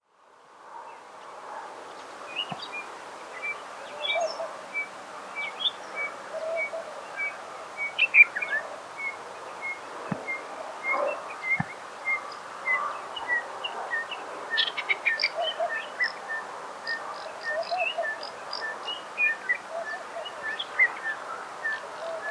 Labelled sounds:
Pririt Batis (Batis pririt)
- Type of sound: call
- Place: Klerksdorp, Southern DC, North West, South Africa
- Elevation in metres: 1300
- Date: 2019-05-05 07:00
- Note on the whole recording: Very long call from bird